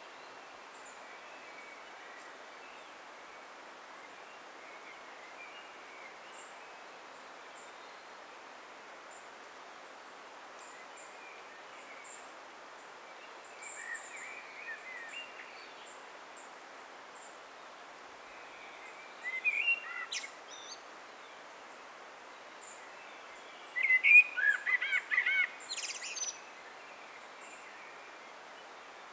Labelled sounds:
Common Blackbird (Turdus merula)
- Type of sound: song